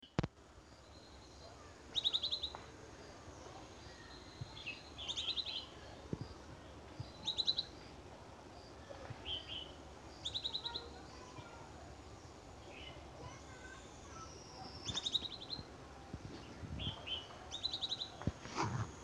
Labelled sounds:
Fork-tailed Sunbird (Aethopyga christinae)
- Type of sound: song
- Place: Meilin Park, Shenzhen Shi, Guangdong Sheng, China
- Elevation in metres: 30
- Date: 2019-01-12 17:09